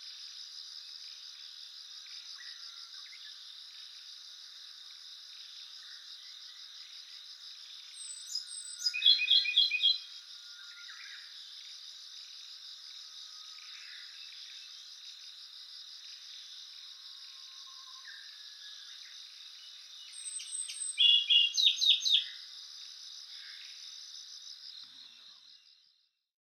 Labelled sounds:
Okinawa Robin (Larvivora namiyei)
- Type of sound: song